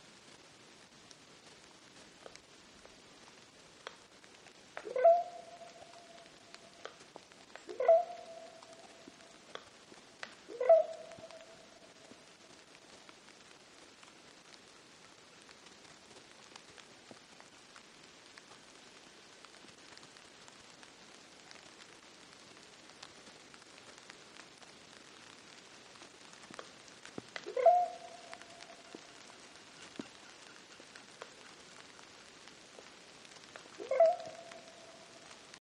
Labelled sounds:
Northern Raven (Corvus corax)
- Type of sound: call